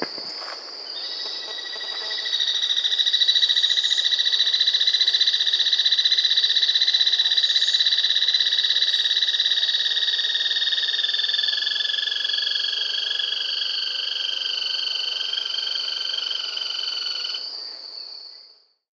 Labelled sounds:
Santa Marta Tapaculo (Scytalopus sanctaemartae)
- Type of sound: song
- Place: Santa Marta, Magdalena, Colombia
- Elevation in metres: 1300
- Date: 2018-12-04 06:30